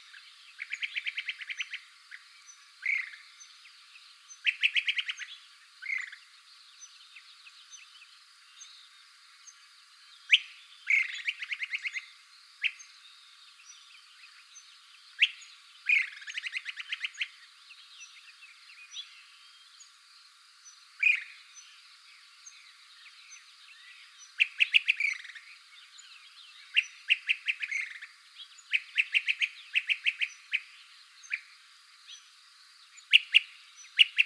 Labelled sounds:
Brown-crested Flycatcher (Myiarchus tyrannulus)
- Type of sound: call